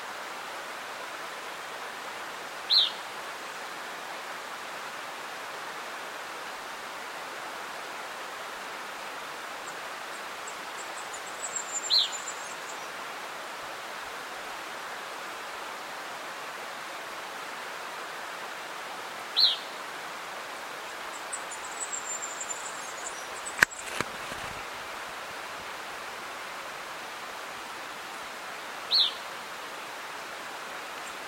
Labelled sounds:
Sierran Elaenia (Elaenia pallatangae)
- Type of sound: call